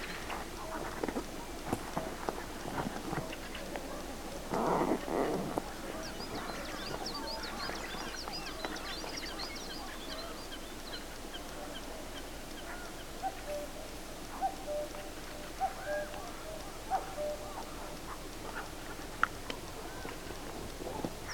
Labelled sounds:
Common Snipe (Gallinago gallinago)